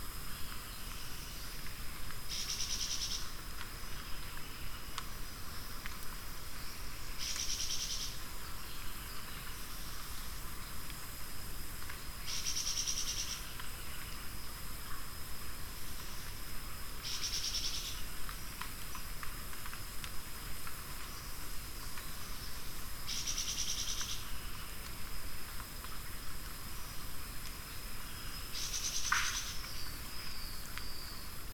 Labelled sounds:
Chestnut-bellied Euphonia (Euphonia pectoralis)
- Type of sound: song